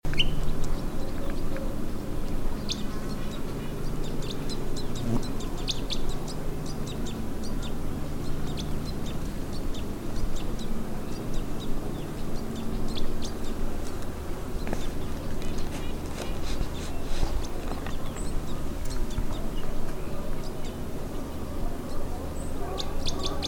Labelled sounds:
Red Crossbill (Loxia curvirostra)
- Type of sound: call, flight call
- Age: nestling
- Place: Rocky Point Bird Observatory, Metchosin, Vancouver Island, BC, Canada
- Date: 2012-09-08 09:12